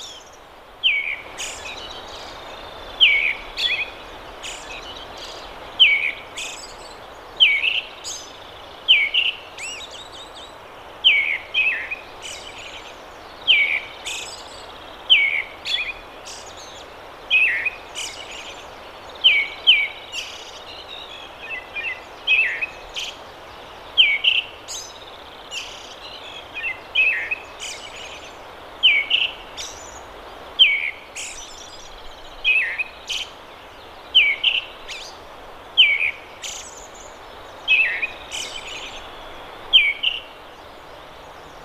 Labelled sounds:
Eyebrowed Thrush (Turdus obscurus)
- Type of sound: song